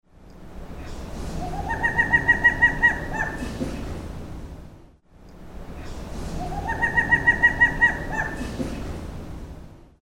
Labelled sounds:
Koepcke's Screech Owl (Megascops koepckeae)
- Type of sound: song
- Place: Hoya de Loja - Área Urbana, Ecuador
- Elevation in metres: 2100
- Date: 2018-02-08 21:00